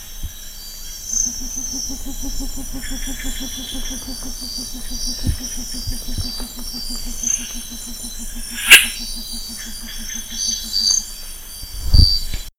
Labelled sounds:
Seram Boobook (Ninox squamipila)
- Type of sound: song
- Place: nr Sawai village, Seram, Indonesia
- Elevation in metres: 20
- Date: 2015-11-20 20:00
- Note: Seram Boobook